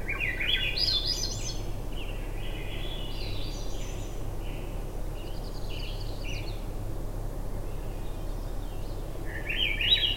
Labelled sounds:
Swainson's Thrush (Catharus ustulatus)
- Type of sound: song